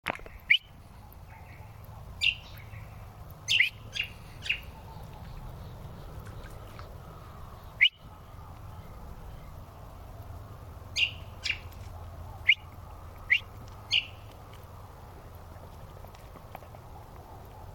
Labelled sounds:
Brown Honeyeater (Lichmera indistincta)
- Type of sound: call
- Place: Burrup, Shire of Roebourne, Western Australia, Australia
- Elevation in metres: 0
- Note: early dawn calling in the mangroves